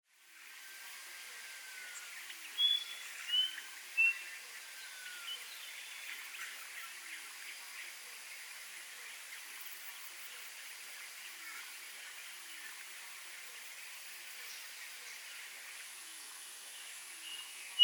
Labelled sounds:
Chinspot Batis (Batis molitor)
- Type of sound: song
- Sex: male
- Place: Ndego Gate, Bwindi Impenetrable Forest, Uganda
- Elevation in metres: 2300
- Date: 2015-02-25 12:07
- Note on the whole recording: Changing perch frequently. Habitat: primary montane forest, secondary growth forest